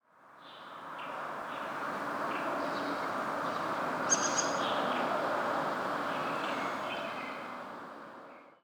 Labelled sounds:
Dusky Thrush (Turdus eunomus)
- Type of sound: call, flight call
- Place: Tianlin Community, Shanghai, China
- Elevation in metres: 10
- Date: 2022-11-18 06:27